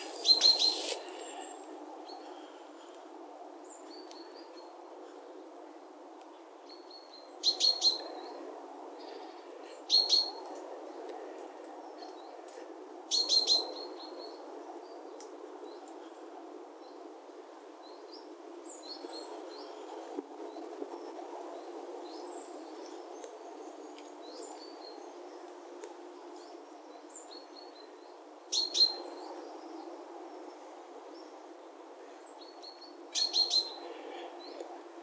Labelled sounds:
Great Tit (Parus major)
- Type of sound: call
- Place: Bobingen / Schwettinger -in Bayern, Germany
- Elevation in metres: 516
- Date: 2018-09-26